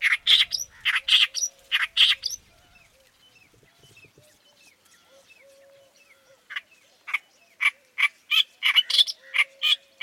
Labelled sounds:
Clamorous Reed Warbler (Acrocephalus stentoreus)
- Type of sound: song